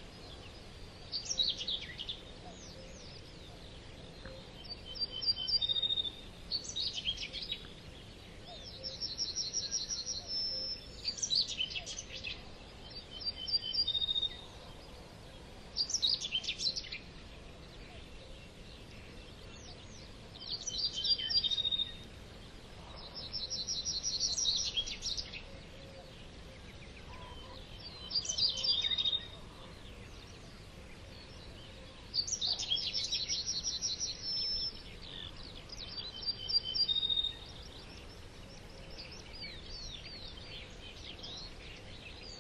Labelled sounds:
Ortolan Bunting (Emberiza hortulana)
- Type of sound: song